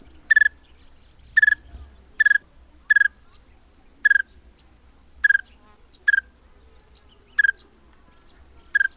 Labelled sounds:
Yellow-fronted Tinkerbird (Pogoniulus chrysoconus)
- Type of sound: song
- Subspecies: chrysoconus
- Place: Larabanga, West Gonja, Northern Region, Ghana
- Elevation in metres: 170
- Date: 2001-01-25 08:30
- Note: Possibly filtered. On the edges of Larabanga, no exact coordinates. Wooded savannah